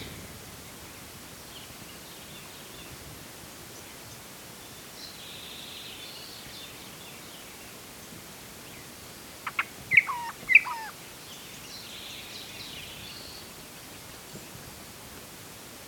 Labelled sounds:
Patagonian Mockingbird (Mimus patagonicus)
- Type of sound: song